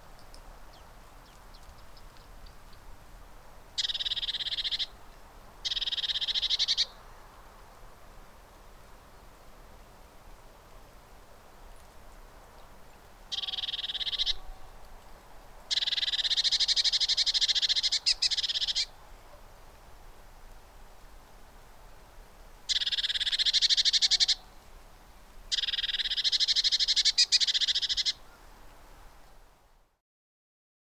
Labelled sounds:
Eurasian Blue Tit (Cyanistes caeruleus)
- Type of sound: call